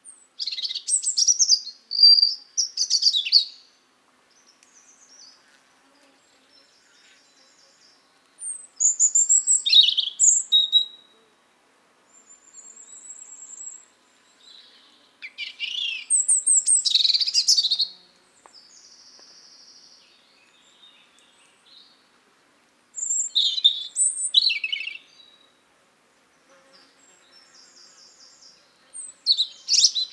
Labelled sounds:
European Robin (Erithacus rubecula)
- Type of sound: song